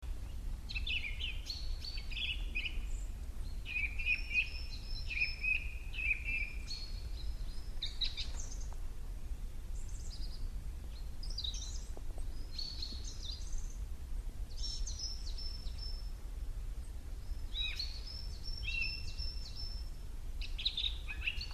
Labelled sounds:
Song Thrush (Turdus philomelos)
- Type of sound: song
- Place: Königstuhl Heidelberg, Germany
- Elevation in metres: 550
- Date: 2019-02-20 11:33